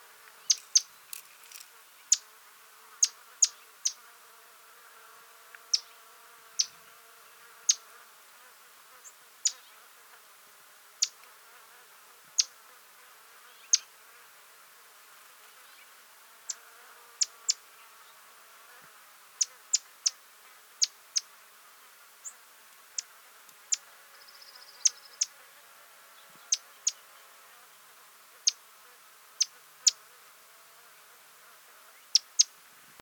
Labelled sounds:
Verdin (Auriparus flaviceps)
- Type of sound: call